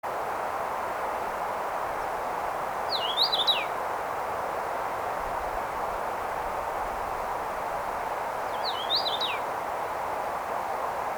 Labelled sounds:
Common Rosefinch (Carpodacus erythrinus)
- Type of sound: song
- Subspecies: grebnitskii
- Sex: male
- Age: adult
- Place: Momskiy Natsional'nyy Ulus, Sakha Republic, Russian Federation
- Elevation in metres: 1200
- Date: 2021-06-27 08:00